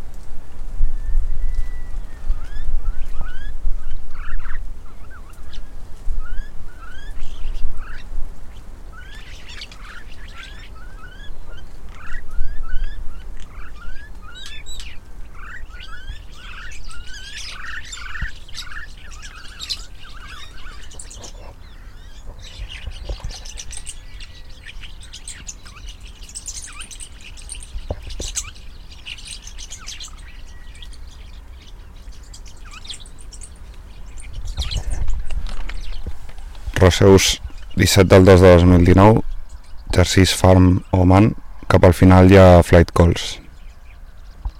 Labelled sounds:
Rosy Starling (Pastor roseus)
- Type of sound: song